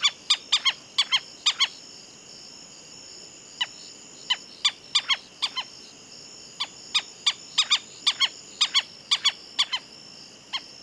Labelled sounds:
Little Owl (Athene noctua)
- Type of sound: call